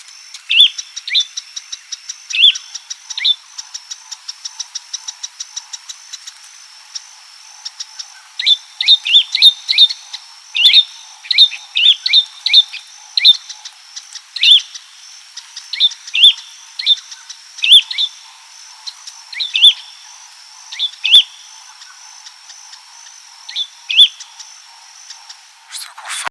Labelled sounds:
Hill Prinia (Prinia superciliaris)
- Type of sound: song